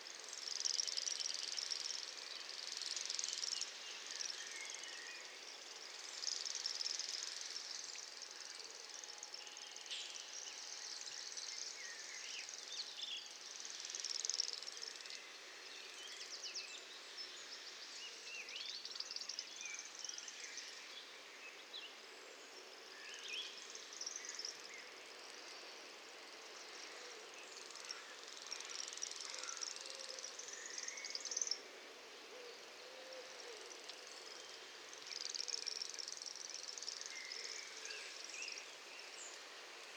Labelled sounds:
Common Grasshopper Warbler (Locustella naevia)
- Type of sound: subsong